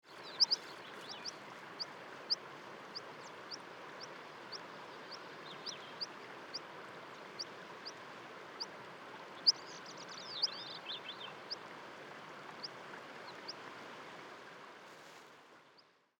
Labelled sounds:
Buff-bellied Pipit (Anthus rubescens)
- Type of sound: alarm call
- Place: Nome, Nome Census Area, Alaska, United States
- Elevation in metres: 0
- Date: 2017-06-09 08:09